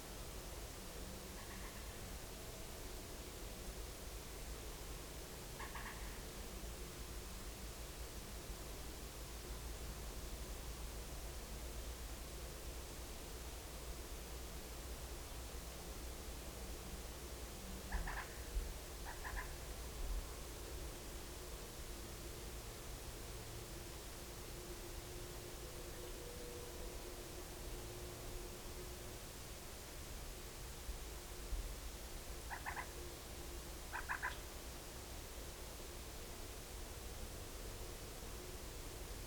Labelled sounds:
Common Moorhen (Gallinula chloropus)
- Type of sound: flight call, nocturnal flight call
- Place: Tjele, Viborg Municipality, Central Denmark Region, Denmark
- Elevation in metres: 10
- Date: 2022-02-22 05:00